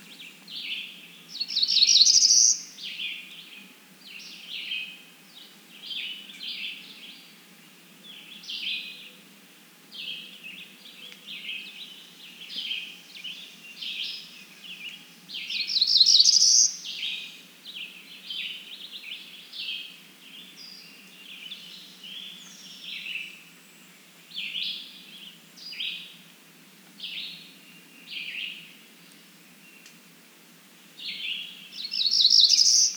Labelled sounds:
Cerulean Warbler (Setophaga cerulea)
- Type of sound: song